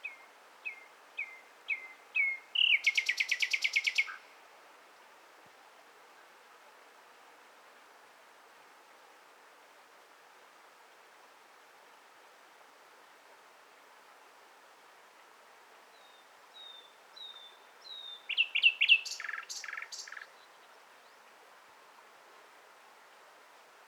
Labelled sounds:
Common Nightingale (Luscinia megarhynchos)
- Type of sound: song